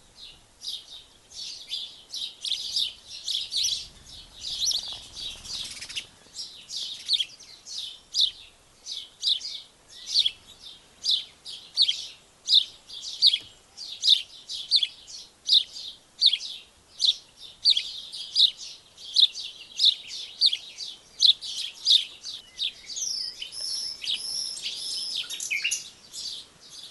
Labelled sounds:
House Sparrow (Passer domesticus)